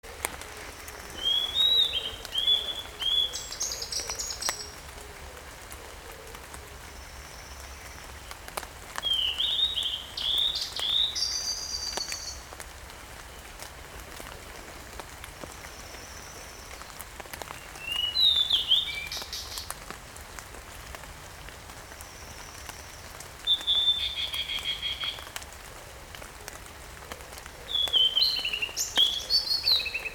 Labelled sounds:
Blue-and-white Flycatcher (Cyanoptila cyanomelana)
- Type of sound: song
- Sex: male
- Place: Gornyy Khutor, Chernigovskiy rayon, Primorskiy kray, Russian Federation
- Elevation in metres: 180
- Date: 2015-05-02 19:30